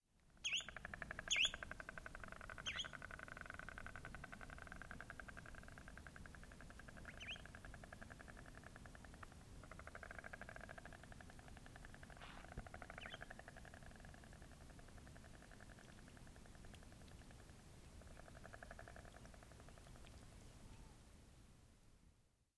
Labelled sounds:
Oriental Stork (Ciconia boyciana)
- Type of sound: bill rattling
- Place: Nanchang Shi, Jiangxi Sheng, China
- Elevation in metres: 10
- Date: 2017-12-26 13:30
- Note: Bill clattering calls from two birds facing up to each other in brief aggression and then returning to feed alongside each other. Rather distant on mud / shallow water of dried lake